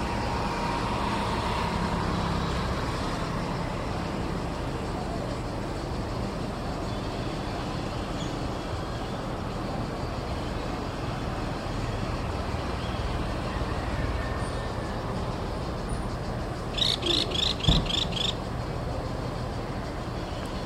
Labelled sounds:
African Grey Woodpecker (Dendropicos goertae)
- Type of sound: call